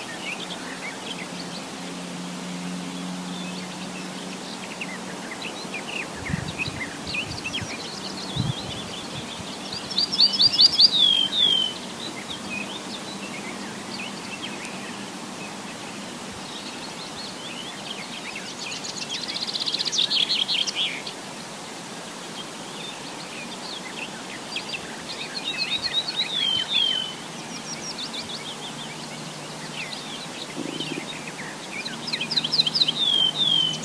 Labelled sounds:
Ortolan Bunting (Emberiza hortulana)
- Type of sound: song